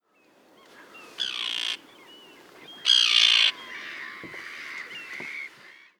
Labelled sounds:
Common Tern (Sterna hirundo)
- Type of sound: alarm call, call, flight call
- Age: adult
- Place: Skjelsviksjøen, Bindal Municipality, Nordland, Norway
- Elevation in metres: 0
- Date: 2021-06-03 19:15